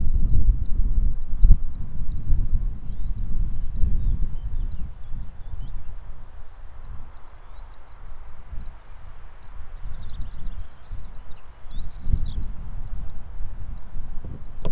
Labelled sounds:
Zitting Cisticola (Cisticola juncidis)
- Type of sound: song
- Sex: male
- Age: adult
- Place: Ribeira de Aiana, Portugal
- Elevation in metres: 10
- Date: 2023-03-17 08:55